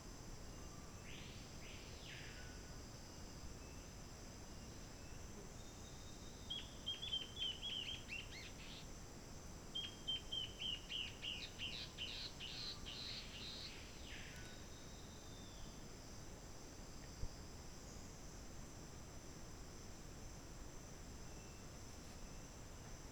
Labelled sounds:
Peruvian Warbling Antbird (Hypocnemis peruviana)
- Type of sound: song